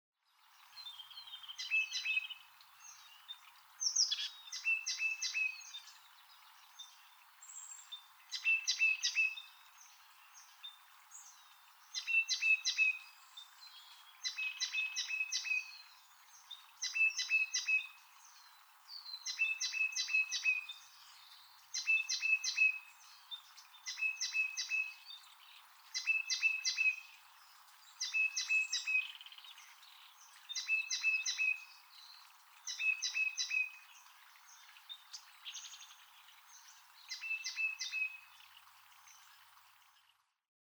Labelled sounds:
Oak Titmouse (Baeolophus inornatus)
- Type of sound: song
- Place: Hollenbeck Canyon Trail, Jamul, San Diego County, California, United States
- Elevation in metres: 240
- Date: 2012-03-21 12:55